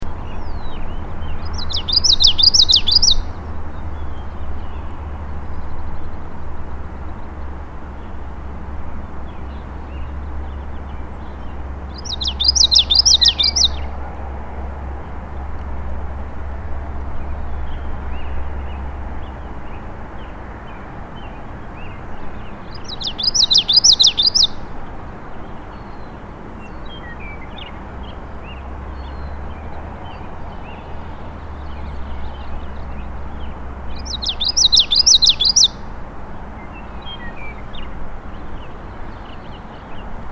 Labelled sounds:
Common Yellowthroat (Geothlypis trichas)
- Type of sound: song
- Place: East Boulder Rec Center, Boulder, Boulder County, Colorado, United States
- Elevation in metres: 1600
- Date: 2013-06-13 06:51
- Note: Typical song given from wet reedy ditch near road